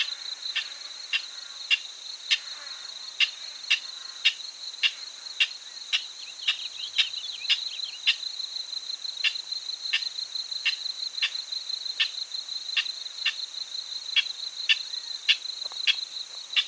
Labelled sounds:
Ridgway's Rail (Rallus obsoletus)
- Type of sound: call